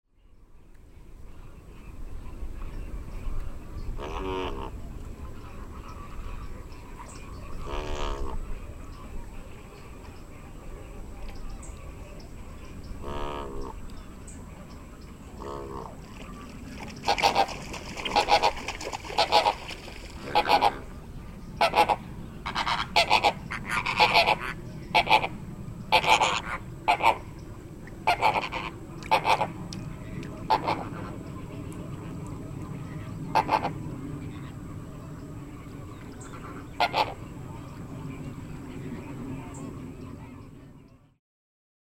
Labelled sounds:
American Flamingo (Phoenicopterus ruber)
- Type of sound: begging call, call
- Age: adult, juvenile
- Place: Sisal, Hunucmá, Yucatán, Mexico
- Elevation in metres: 0
- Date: 2018-02-09 09:00
- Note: Recorder microphone parabolic ornitronik 23 " and zoom F4